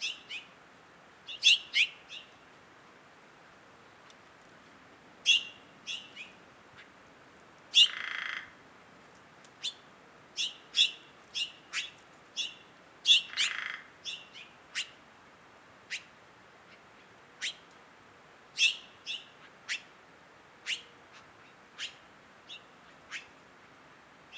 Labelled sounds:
Mexican Jay (Aphelocoma wollweberi)
- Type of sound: call